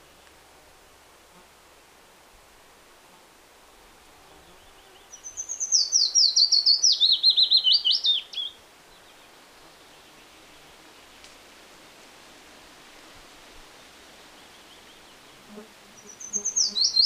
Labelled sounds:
Willow Warbler (Phylloscopus trochilus)
- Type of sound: song